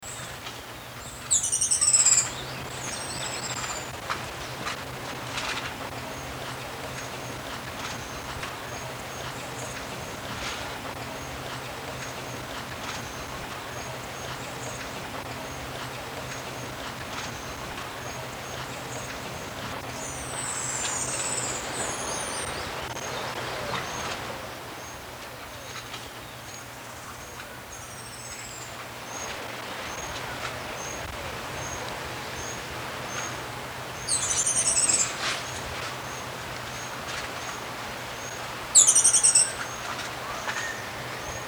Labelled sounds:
Humboldt's Sapphire (Chrysuronia humboldtii)
- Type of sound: call
- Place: Changuaral, Esmeraldas, Ecuador
- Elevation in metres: 0
- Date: 2014-01-20 16:30